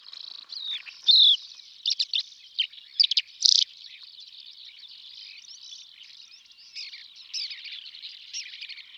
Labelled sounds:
Mediterranean Short-toed Lark (Alaudala rufescens)
- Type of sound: call, flight call
- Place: Campo de Belchite (near Codo), Zaragoza, Aragon, Spain
- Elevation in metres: 260
- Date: 2022-05-19 06:00